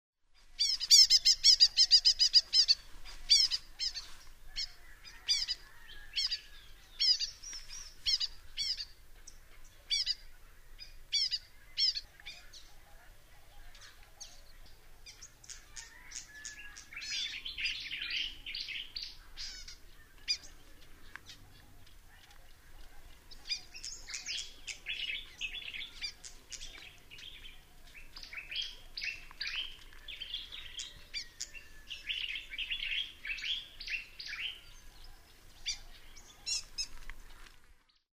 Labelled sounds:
Rock-loving Cisticola (Cisticola emini)
- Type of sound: call
- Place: Tongo Hills, Upper East, Ghana
- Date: 2022-03-15 07:00